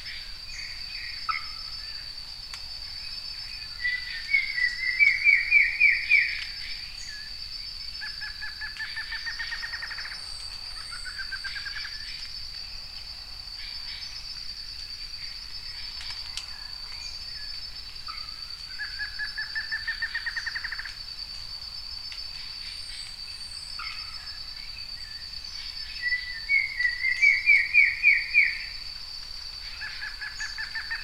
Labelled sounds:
White-browed Antpitta (Hylopezus ochroleucus)
- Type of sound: song